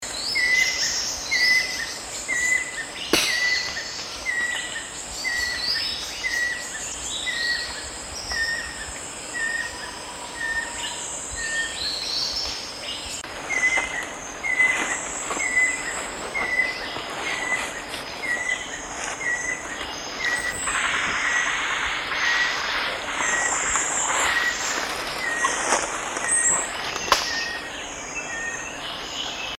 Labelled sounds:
Banded Kingfisher (Lacedo pulchella)
- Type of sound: song
- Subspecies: melanops
- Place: Sabah: "Borneo Rainforest Lodge", 64 km W Lahad Datu, Borneo, Malaysia
- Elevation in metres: 290
- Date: 1996-07-30
- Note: Ref.: Borneo2: 16:47-17:00, 17:17-17:33